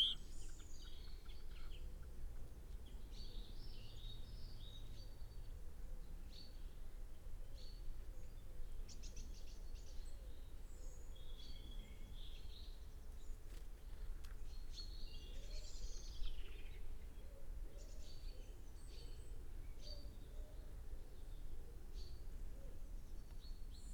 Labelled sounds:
European Robin (Erithacus rubecula)
- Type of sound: song